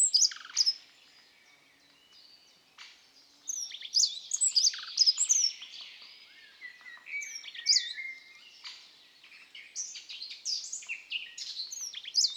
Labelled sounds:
Dunnock (Prunella modularis)
- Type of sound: song